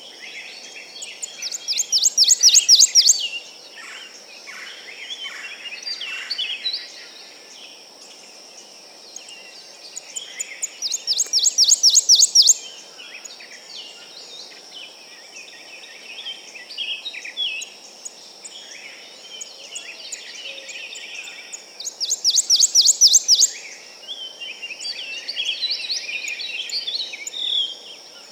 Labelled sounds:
Prothonotary Warbler (Protonotaria citrea)
- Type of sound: song